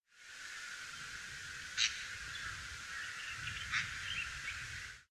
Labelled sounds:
Bearded Mountaineer (Oreonympha nobilis)
- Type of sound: call
- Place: Huacarpay lake, Cuzco, Peru
- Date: 2009-07-18 10:00
- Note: ID certainty 100%. (Archiv. tape 541 side A track 27 seq. A)